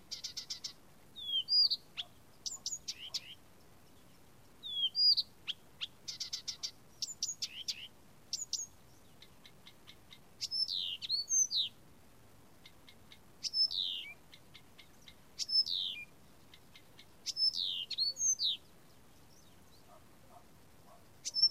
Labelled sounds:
Blyth's Reed Warbler (Acrocephalus dumetorum)
- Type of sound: song